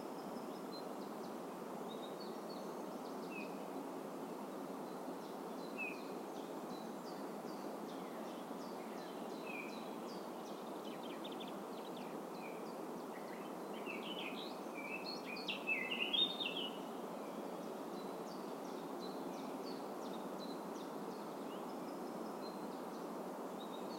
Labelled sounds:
Eurasian Blackcap (Sylvia atricapilla)
- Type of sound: song